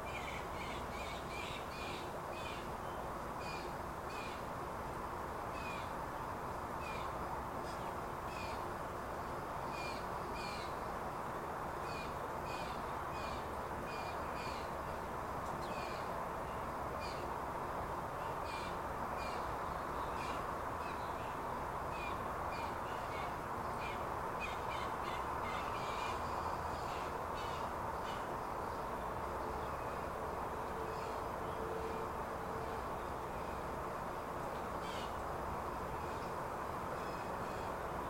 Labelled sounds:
Blue Jay (Cyanocitta cristata)